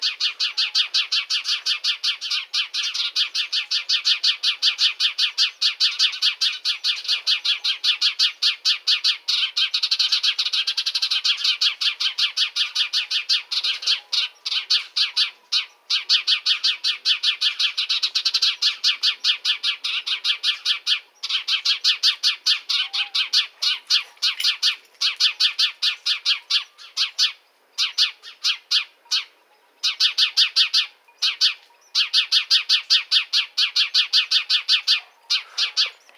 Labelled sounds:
House Sparrow (Passer domesticus)
- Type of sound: alarm call
- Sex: female, male
- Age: adult
- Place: Ervedal, Avis, Portalegre, Portugal
- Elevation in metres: 200
- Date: 2022-06-22 21:00
- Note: Nest inside a Red-rumped Swallow. The nest was built this year, but the Sparrows stole it from the Swallows. Alarm call towards my presence, a cat and my dog. Editing: High-pass filter, some amplification. Recorder: Olympus LS-12 Microphone: Recorder internal